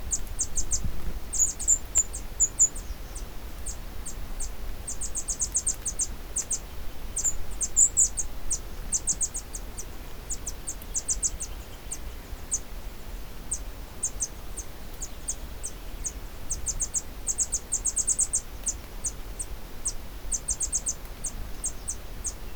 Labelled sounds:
Goldcrest (Regulus regulus)
- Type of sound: call
- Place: Terra Cha, Azores, Portugal
- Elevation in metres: 500
- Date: 2022-07-10 09:00